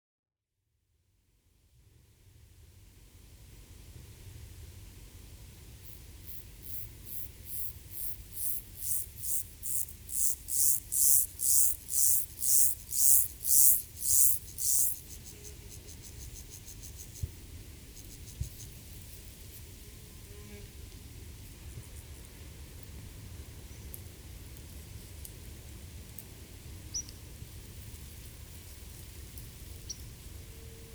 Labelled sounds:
Mottled Grasshopper (Myrmeleotettix maculatus)
- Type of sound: calling song
- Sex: male
- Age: adult
- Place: Tornbakke Rimme, Skagen, Frederikshavn Municipality, North Denmark Region, Denmark
- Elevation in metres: 10
- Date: 2022-08-15 16:00
- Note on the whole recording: Singing on warm sand in dune area. Common species here